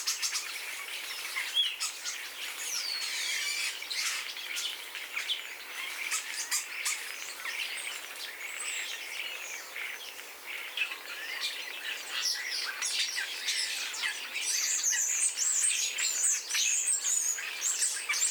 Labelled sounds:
Common Starling (Sturnus vulgaris)